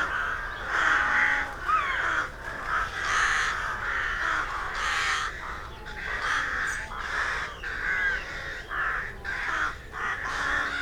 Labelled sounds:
Rook (Corvus frugilegus)